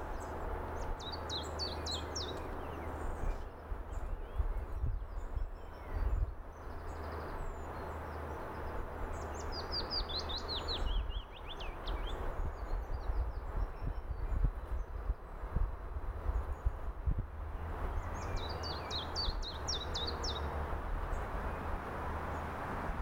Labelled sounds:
Willow Warbler (Phylloscopus trochilus)
- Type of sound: song